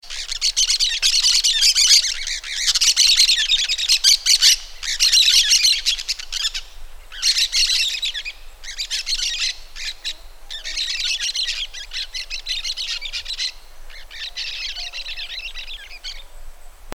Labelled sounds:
Yellow-chevroned Parakeet (Brotogeris chiriri)
- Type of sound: flight corner
- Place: Guadalupe, Jerumenha, Piauí, Brazil
- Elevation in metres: 160
- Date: 2015-03-19 16:30